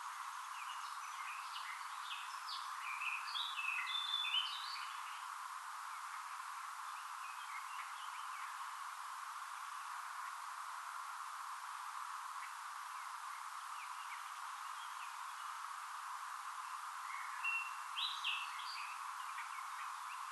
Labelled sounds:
Eurasian Blackcap (Sylvia atricapilla)
- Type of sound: song